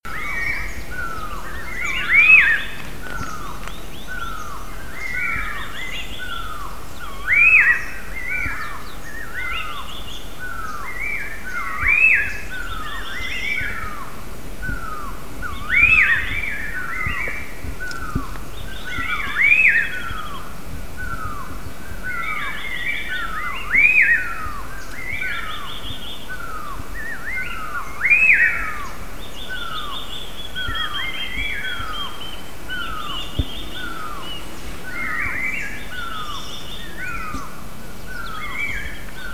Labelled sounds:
Assam Laughingthrush (Trochalopteron chrysopterum)
- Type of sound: song
- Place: Mount Victoria, Myanmar
- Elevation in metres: 2400
- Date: 2019-02-15 16:32